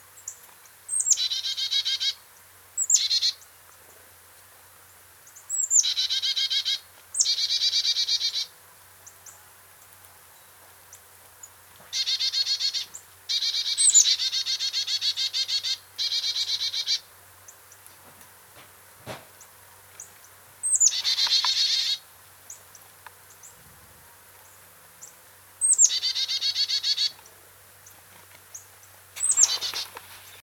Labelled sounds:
Carolina Chickadee (Poecile carolinensis)
- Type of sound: call